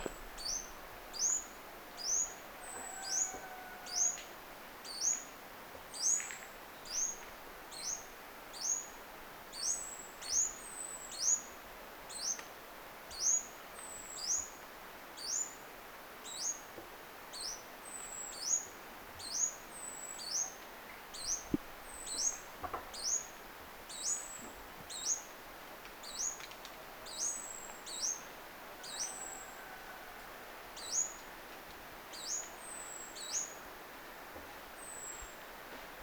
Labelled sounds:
Madeira Firecrest (Regulus madeirensis)
- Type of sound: call
- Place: Sao Vicente, Madeira, Portugal
- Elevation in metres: 1100
- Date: 2022-02-15 12:20